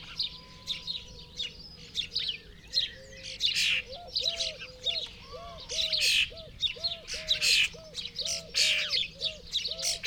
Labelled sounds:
Common Starling (Sturnus vulgaris)